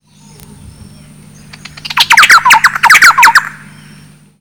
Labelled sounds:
Thrush-like Wren (Campylorhynchus turdinus)
- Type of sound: song
- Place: Brazil Region of Mutum River, Barão de Melgaço, MT, Brazil
- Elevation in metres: 140
- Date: 2006-06-07